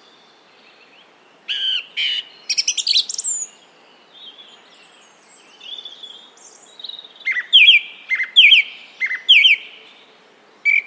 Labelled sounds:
Song Thrush (Turdus philomelos)
- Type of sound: song